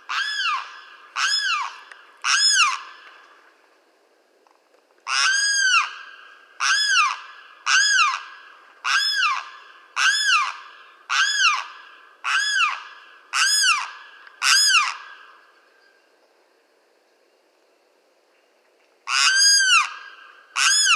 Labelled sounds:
Limpkin (Aramus guarauna)
- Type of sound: call